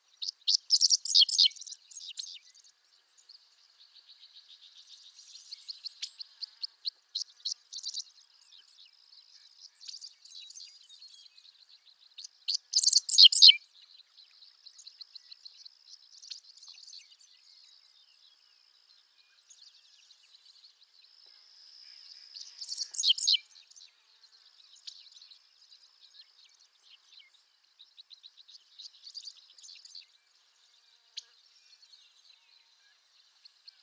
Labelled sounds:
Dickcissel (Spiza americana)